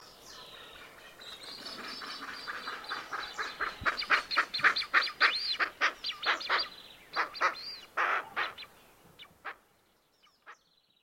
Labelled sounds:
Ashy-headed Goose (Chloephaga poliocephala)
- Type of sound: flight call
- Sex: female, male
- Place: Lago Epuyen, Epuyen, Chubut, Argentina
- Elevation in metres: 320
- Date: 2017-11-05 10:00
- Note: Whistles are from the male, cackling notes from the female